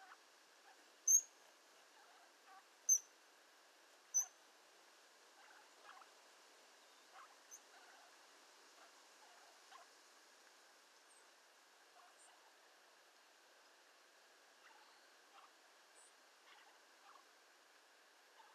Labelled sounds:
Curve-billed Thrasher (Toxostoma curvirostre)
- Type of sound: dawn calling